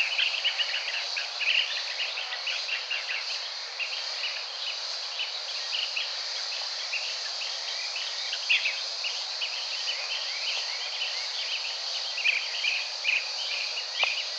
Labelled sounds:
Rainbow Bee-eater (Merops ornatus)
- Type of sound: call, flight call
- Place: Gunung Rinjani, above Senaru, Lombok, West Nusa Tenggara, Indonesia
- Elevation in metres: 600
- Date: 2012-11-14 13:53
- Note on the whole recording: 5-8 birds in a clearing in gardens near the forest, at least one bird feeding a fully grown young, suggesting locally bred